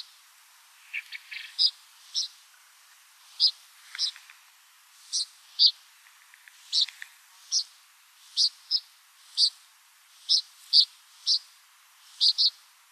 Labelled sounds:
Blyth's Pipit (Anthus godlewskii)
- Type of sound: alarm call